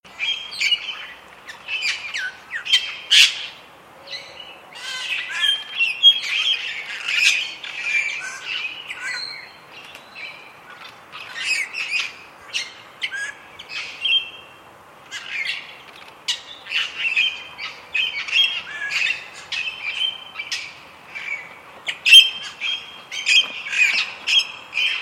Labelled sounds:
Cape Parrot (Poicephalus robustus)
- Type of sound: call
- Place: East London (near King William's Town), Amatole, Eastern Cape, South Africa
- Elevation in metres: 440
- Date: 2016-04-23 08:00
- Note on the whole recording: A small flock of these Cape Parrots seen calling from the top of a large tree in a suburban garden just above a large bird bath that they use early in the morning